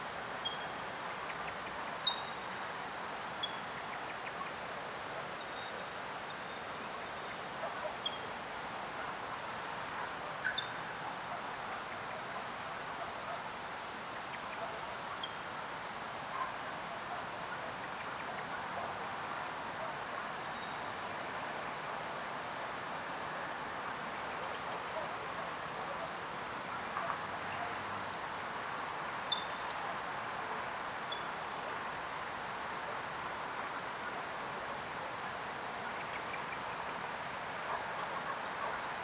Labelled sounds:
Little Grebe (Tachybaptus ruficollis)
- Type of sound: call
- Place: Mata Nacional das Dunas de Vila Real de Santo António (near Vila Real de Santo António), Vila Real de Santo António, Faro, Portugal
- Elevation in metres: 0
- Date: 2019-10-13 19:06
- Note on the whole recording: Recorder: Zoom H1n. Windscreen: Zoom WSU-1 Editing: Audacity (High-pass filter 2500Hz/6dB, sound normalized to -3dB)